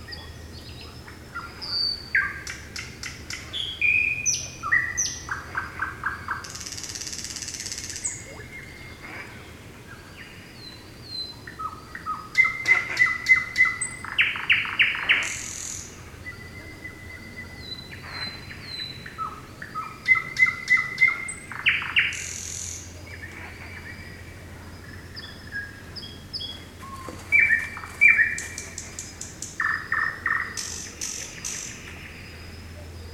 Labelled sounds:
Thrush Nightingale (Luscinia luscinia)
- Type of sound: song